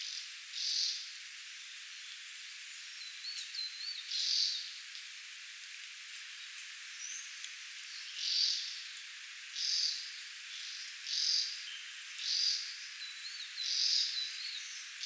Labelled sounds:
Taiga Flycatcher (Ficedula albicilla)
- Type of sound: call